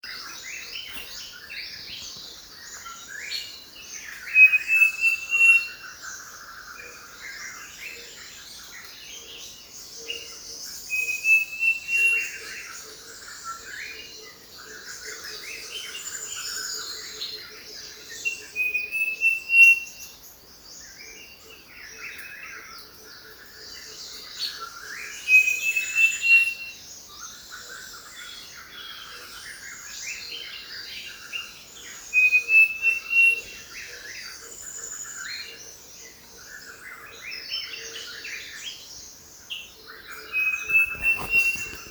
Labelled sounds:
Scaly-breasted Illadopsis (Illadopsis albipectus)
- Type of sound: call
- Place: Kakindo, Missenyi, Kagera Region, Tanzania
- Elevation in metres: 1200
- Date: 2023-02-07 11:00